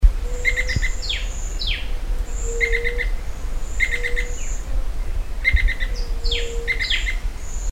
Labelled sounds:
Northern White-fringed Antwren (Formicivora intermedia)
- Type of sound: song
- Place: Parque Nacional Natural Macuira, Colombia
- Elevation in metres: 500
- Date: 2005-07-05 08:00